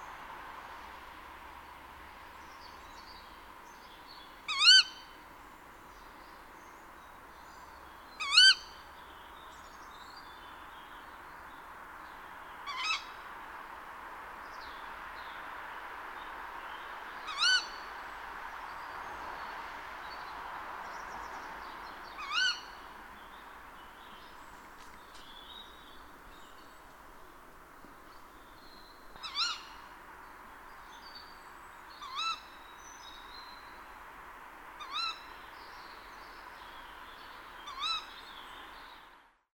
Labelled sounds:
Tawny Owl (Strix aluco)
- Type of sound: call